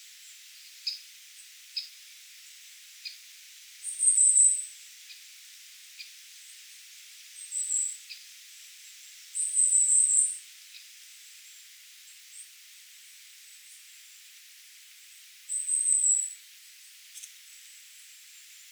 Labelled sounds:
Goldcrest (Regulus regulus)
- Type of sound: call